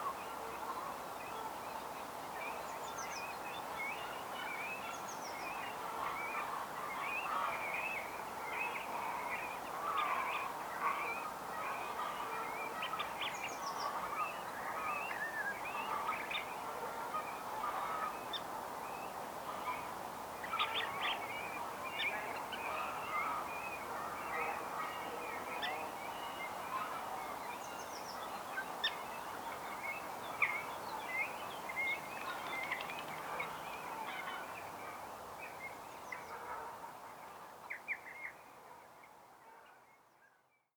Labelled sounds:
Tufted Duck (Aythya fuligula)
- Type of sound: call